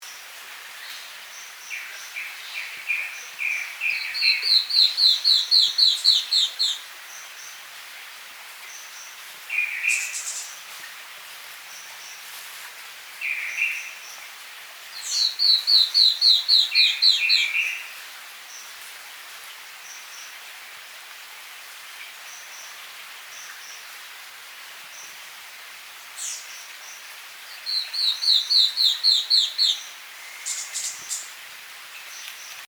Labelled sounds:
Star-throated Antwren (Rhopias gularis)
- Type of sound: song
- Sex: male
- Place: 4x4 Trail, Reserva Ecológica de Guapiaçu, RJ, Brazil
- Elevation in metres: 190
- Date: 2017-09-09 11:00
- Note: Singing from near ground near a small stream in mature Atlantic rain forest, about 15ft from me. Response to playback